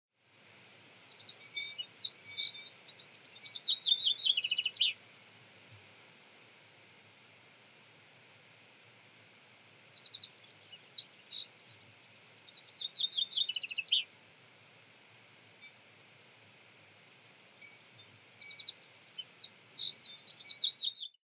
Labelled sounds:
Rock Bunting (Emberiza cia)
- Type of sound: song
- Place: Arolla, Switzerland
- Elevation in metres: 2050
- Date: 2010-07-09 10:00